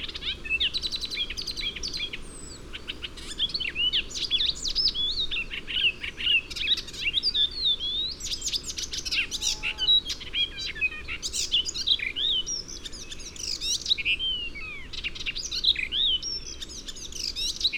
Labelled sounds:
Icterine Warbler (Hippolais icterina)
- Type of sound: song